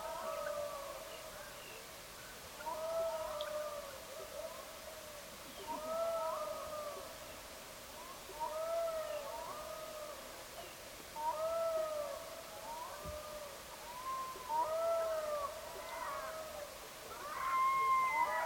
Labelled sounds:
Red-throated Loon (Gavia stellata)
- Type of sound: call, song
- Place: Grythyttan, Örebro län, Sweden
- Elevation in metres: 200
- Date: 2018-07-26 22:30
- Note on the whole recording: All birds rather distant, the whole recording with "howling" Black-throated Loons after a few seconds a group of Red-throated Loons sets in